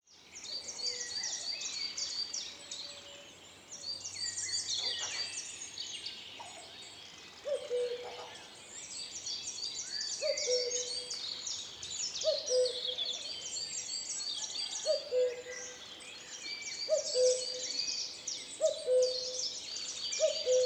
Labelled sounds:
Common Cuckoo (Cuculus canorus)
- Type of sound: song
- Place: Arrondissement de Villefranche-sur-Saône (near Cours), Rhône, Auvergne-Rhône-Alpes, France
- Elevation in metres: 650
- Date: 2021-04-25 06:30